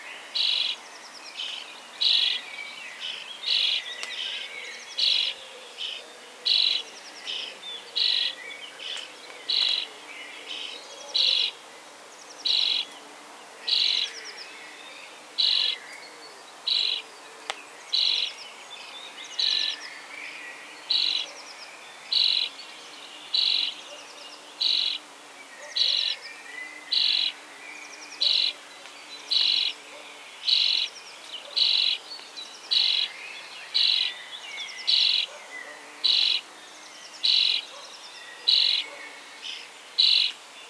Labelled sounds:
Common Starling (Sturnus vulgaris)
- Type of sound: begging call